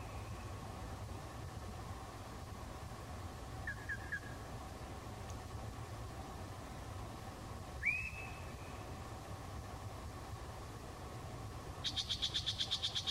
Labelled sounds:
Yellow-breasted Chat (Icteria virens)